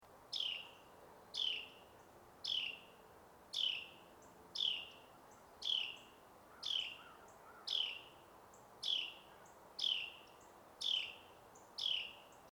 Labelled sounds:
Carolina Wren (Thryothorus ludovicianus)
- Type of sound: call
- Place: Cedar Ridge Preserve, Dallas County, Texas, United States
- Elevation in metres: 240
- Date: 2014-12-18 13:00